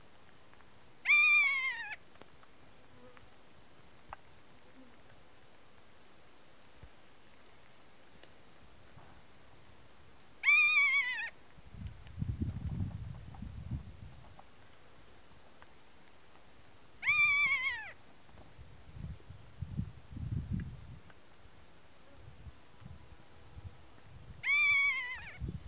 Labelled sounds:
Rough-legged Buzzard (Buteo lagopus)
- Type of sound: alarm call
- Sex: male
- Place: Priuralsky District, Yamalo-Nenets Autonomous Okrug, Russian Federation
- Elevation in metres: 200
- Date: 2015-06-15 13:00
- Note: not far from nest with incubating female